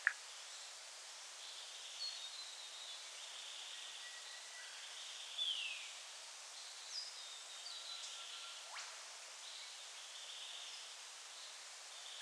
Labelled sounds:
Paradise Riflebird (Ptiloris paradiseus)
- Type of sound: call